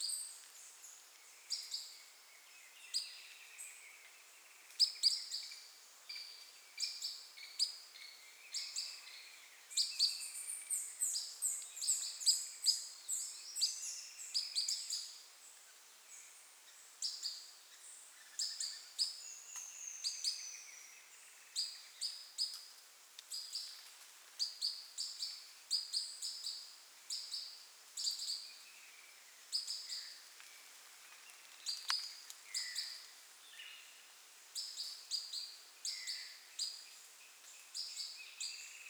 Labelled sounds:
Scaled Antbird (Drymophila squamata)
- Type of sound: call